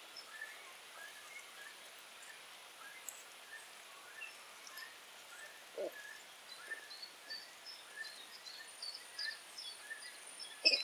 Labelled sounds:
Water Rail (Rallus aquaticus)
- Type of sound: call